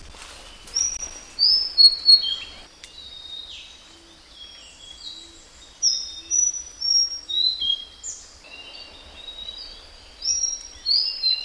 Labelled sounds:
Sulawesi Fantail (Rhipidura teysmanni)
- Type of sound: song
- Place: Lore Lindu National Park, Sulawesi, Indonesia
- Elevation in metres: 1900
- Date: 2013-09-28 14:30